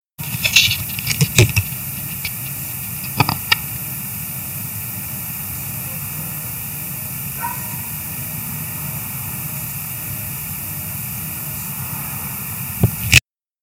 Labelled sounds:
Tawny Frogmouth (Podargus strigoides)
- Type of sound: call, drumming, song
- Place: South Hobart, Hobart City Council, Tasmania, Australia
- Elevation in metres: 80
- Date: 2018-07-19 18:30
- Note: I saw some bright eyes in distance with the flashlight but didnt manage to Approach, maybe 50m distance? File was neither amplified neither I could remove the Sound of the Ribulet. probably there was a second one calling as well, hard to locate